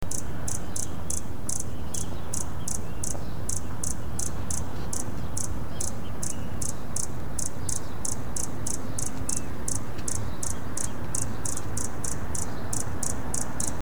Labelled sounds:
Glittering-throated Emerald (Chionomesa fimbriata)
- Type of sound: call
- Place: Londrina, Paraná state, Brazil
- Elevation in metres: 600
- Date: 2010-03-23 6:35